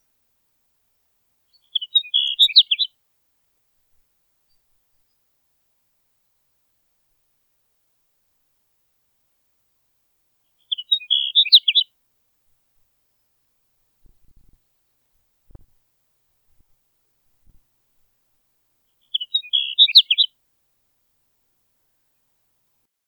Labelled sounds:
Bell's Sparrow (Artemisiospiza belli)
- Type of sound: song
- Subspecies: canescens
- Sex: male
- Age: adult
- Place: Rocking K Area, Bishop, Inyo County, California, United States
- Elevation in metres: 1400
- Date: 2020-04-17 09:00